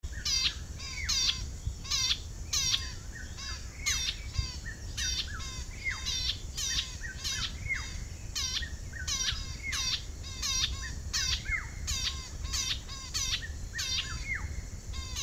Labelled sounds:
Hartert's Camaroptera (Camaroptera harterti)
- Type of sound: call
- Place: Santa Ambuleia, Angola
- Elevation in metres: 130
- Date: 2019-10-29 11:30